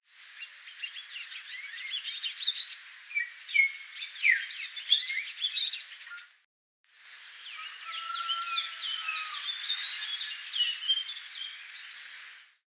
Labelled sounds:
Blue-grey Tanager (Thraupis episcopus)
- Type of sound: song
- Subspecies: cana
- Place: Ibagué, Tolima, Colombia
- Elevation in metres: 1000
- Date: 2020-04-05 06:00